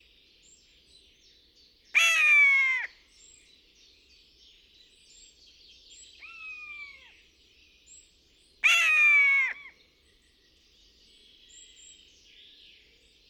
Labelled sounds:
Common Buzzard (Buteo buteo)
- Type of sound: alarm call
- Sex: female, male
- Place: Northumberland, England, United Kingdom
- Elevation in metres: 280
- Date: 2015-06-04 06:00
- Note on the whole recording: female perched near nest; male in flight above